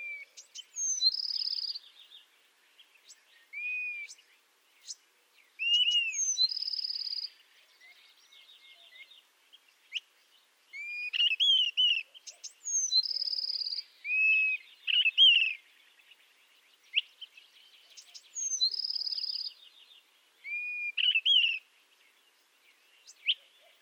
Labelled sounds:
Dusky-capped Flycatcher (Myiarchus tuberculifer)
- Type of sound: dawn song